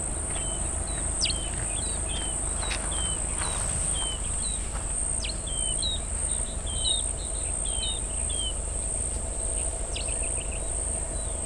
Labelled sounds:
Buff-bellied Mannikin (Lonchura melaena)